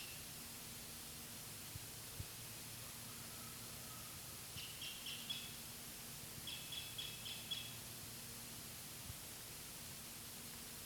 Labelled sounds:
Large-tailed Antshrike (Mackenziaena leachii)
- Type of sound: song